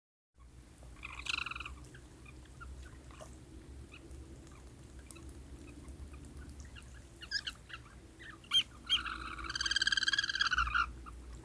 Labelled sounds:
Black Turnstone (Arenaria melanocephala)
- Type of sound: alarm call, call
- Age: adult
- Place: Camano, Island County, Washington, United States
- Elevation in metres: 0
- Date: 2021-03-02 04:00
- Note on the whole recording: large group of 35 or so foraging on muscles along the shore line, quick sporadic short flights, several arguing with the 4 Surfbirds over the food sources available